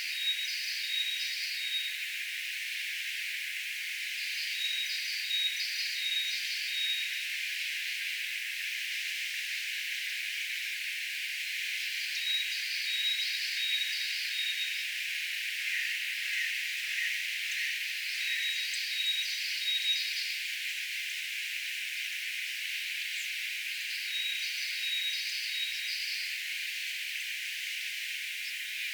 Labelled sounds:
Great Tit (Parus major)
- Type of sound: song